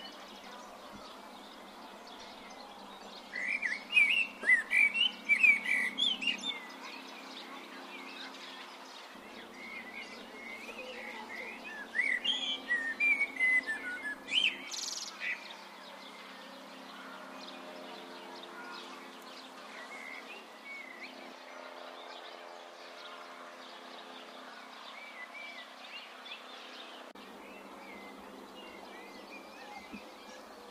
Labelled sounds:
Common Blackbird (Turdus merula)
- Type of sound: song